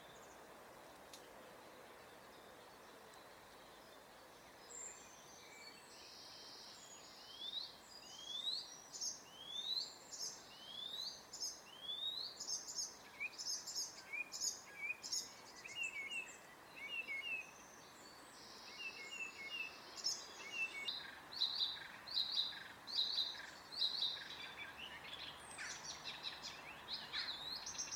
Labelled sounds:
Icterine Warbler (Hippolais icterina)
- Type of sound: song